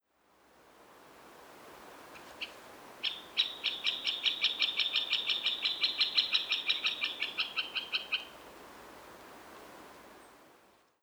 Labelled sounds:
Middle Spotted Woodpecker (Dendrocoptes medius)
- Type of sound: call
- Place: Tartu, Tartu City, Tartu maakond, Estonia
- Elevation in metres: 60
- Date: 2020-11-15 10:00